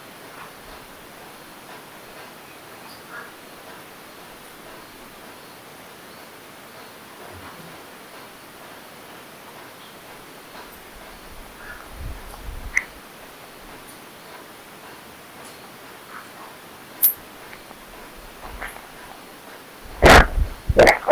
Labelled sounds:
Black-crowned Night Heron (Nycticorax nycticorax)
- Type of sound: flight call